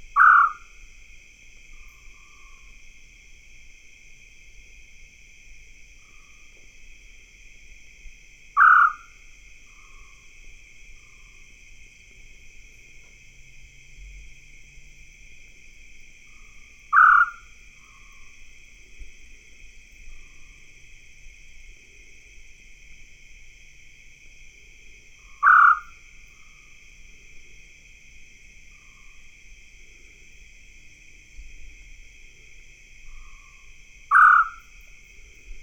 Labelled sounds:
Arabian Scops Owl (Otus pamelae)
- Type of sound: song